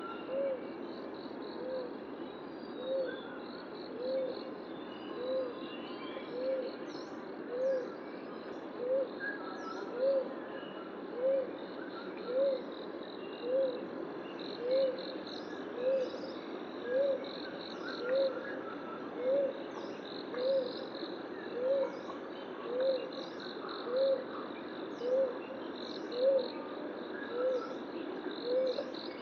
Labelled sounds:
Barred Cuckoo-Dove (Macropygia unchall)
- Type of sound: song
- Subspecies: minor
- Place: Pak Sha O, Sai Kung District, New Territories, Hong Kong, China
- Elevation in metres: 70
- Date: 2019-11-09 06:30
- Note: Evergreen broadleaf secondary forest. Normalised, 8dB NR, 24dB LP 2kHz